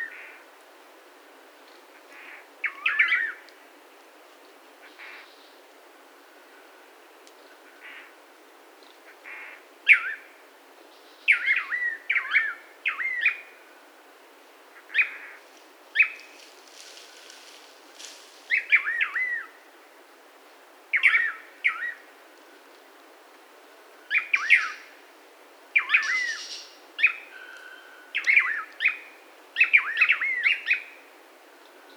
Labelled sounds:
Blue Manakin (Chiroxiphia caudata)
- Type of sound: Lekking display